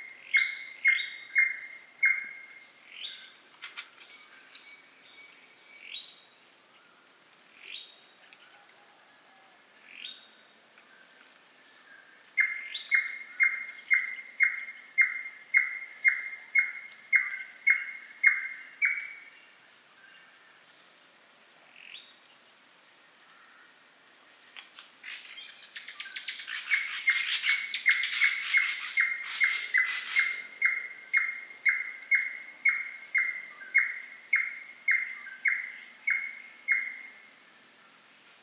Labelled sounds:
Greater Racket-tailed Drongo (Dicrurus paradiseus)